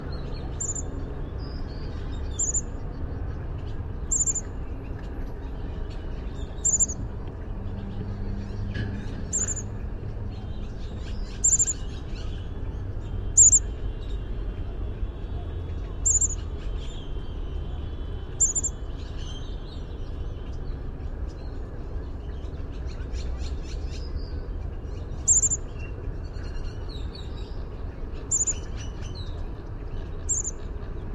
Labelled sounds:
American Bushtit (Psaltriparus minimus)
- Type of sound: call
- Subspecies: melanurus
- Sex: male
- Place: parque de la amistad, Tijuana, Baja California, Mexico
- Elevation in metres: 140
- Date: 2016-10-23 17:00